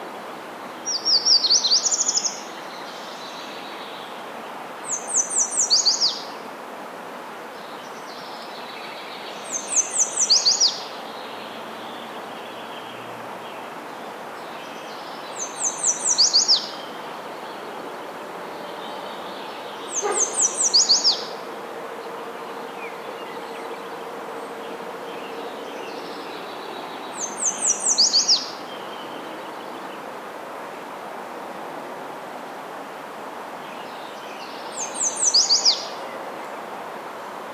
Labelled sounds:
American Yellow Warbler (Setophaga aestiva)
- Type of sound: song